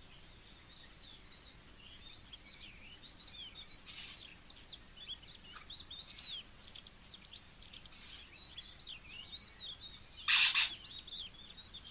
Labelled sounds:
Lesser Kestrel (Falco naumanni)